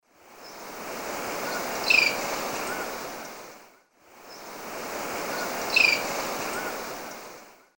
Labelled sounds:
Cinnamon-breasted Tody-Tyrant (Hemitriccus cinnamomeipectus)
- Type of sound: song
- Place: San Martín: near Alto Nieve, Abra Patricia, Peru
- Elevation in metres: 1900